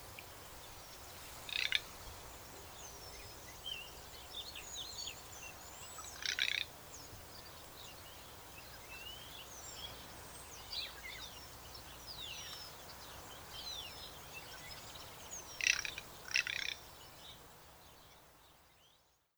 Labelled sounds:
Garganey (Spatula querquedula)
- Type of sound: call